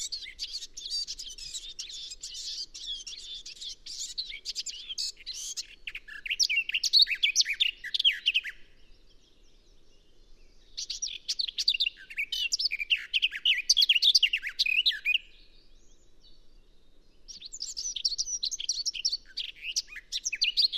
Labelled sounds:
Garden Warbler (Sylvia borin)
- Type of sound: song